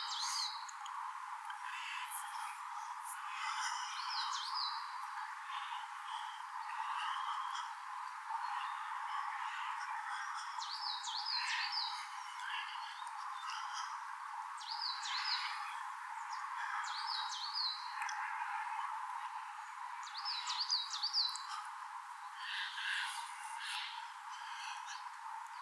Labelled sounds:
Coal Tit (Periparus ater)